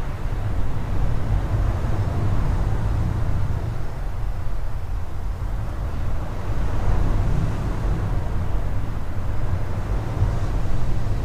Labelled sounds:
White-rumped Swift (Apus caffer)